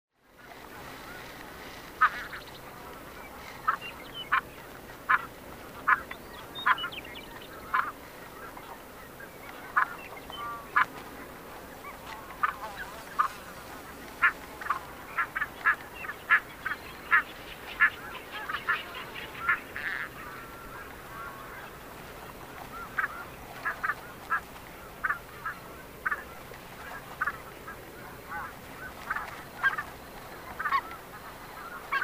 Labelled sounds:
Ross's Goose (Anser rossii)
- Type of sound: call
- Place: Vendel Road, Salton Sea NWR, Brawley, Imperial County, California, United States
- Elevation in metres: -70
- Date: 2018-01-29 14:01
- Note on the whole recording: solid flock of dozens of feeding Ross' Geese in field at close range